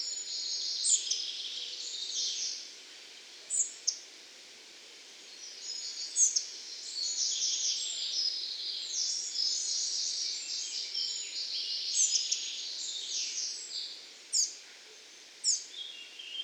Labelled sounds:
Spotted Flycatcher (Muscicapa striata)